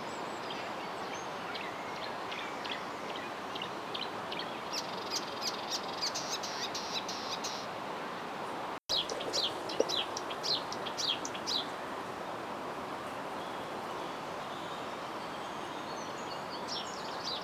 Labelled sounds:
Marsh Warbler (Acrocephalus palustris)
- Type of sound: song